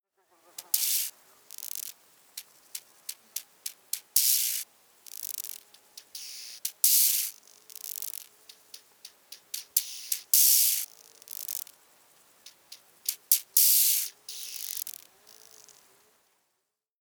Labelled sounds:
Iberian Banded Grasshopper (Arcyptera tornosi)
- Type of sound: calling song
- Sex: male
- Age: adult
- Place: Puerto de la Fuenfria, Revenga, Segovia, Castilla y León, Spain
- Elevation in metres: 1800
- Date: 2017-07-14 15:00
- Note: Temperature unknown. High-pass filtered. dr100mkIII + me66